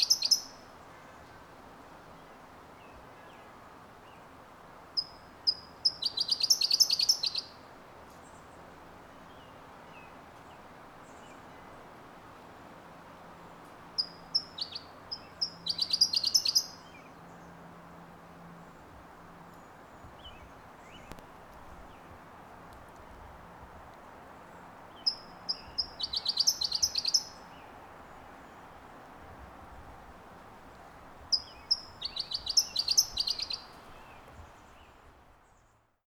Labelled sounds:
California Towhee (Melozone crissalis)
- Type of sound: song